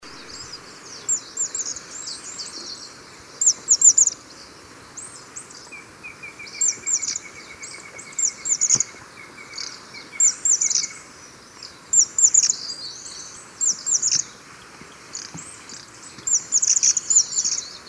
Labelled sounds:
Black-capped Tyrannulet (Phyllomyias nigrocapillus)
- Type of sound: song
- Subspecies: nigrocapillus
- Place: Zamora-Chinchipe: Quebrada Calderón, upper Río Isimanchi, Cordillera Las Lagunillas, Ecuador
- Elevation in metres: 3050
- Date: 1992-11-13 05:44